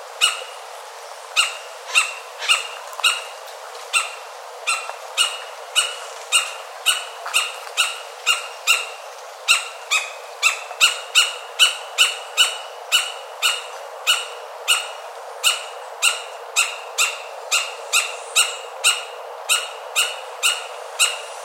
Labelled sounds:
Puerto Rican Woodpecker (Melanerpes portoricensis)